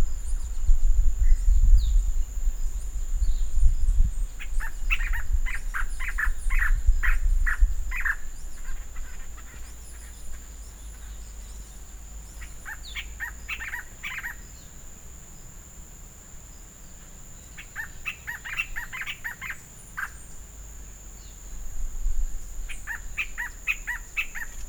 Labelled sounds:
Jet Antbird (Cercomacra nigricans)
- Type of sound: song